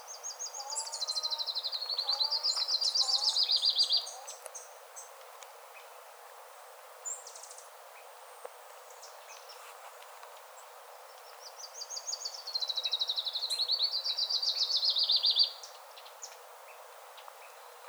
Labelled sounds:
Pale-legged Warbler (Myiothlypis signata)
- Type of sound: song